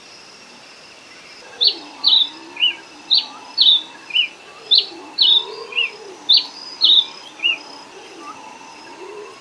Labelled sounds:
Red Pileated Finch (Coryphospingus cucullatus)
- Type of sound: song
- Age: adult
- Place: Aparecida de Goiânia, Goiás - Serra das areias, Brazil
- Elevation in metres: 1000
- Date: 2020-12-05 5:32